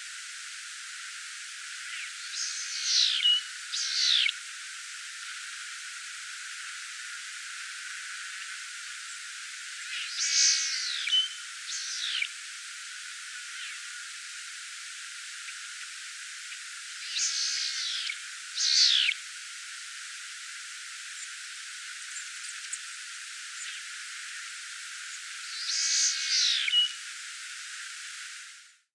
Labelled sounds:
Mourning Sierra Finch (Rhopospina fruticeti)
- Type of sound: song